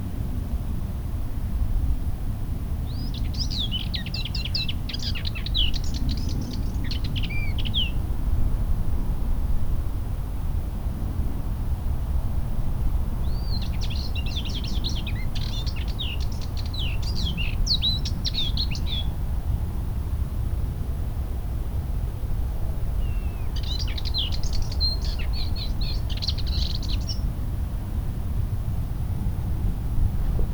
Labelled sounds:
Eastern Subalpine Warbler (Curruca cantillans)
- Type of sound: song